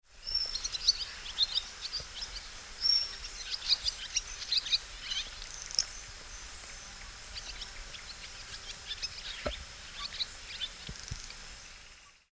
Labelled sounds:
Barn Swallow (Hirundo rustica)
- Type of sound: flight call, song
- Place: Ituiutaba, Minas Gerais, Brazil
- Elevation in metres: 600
- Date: 2015-02-04 09:00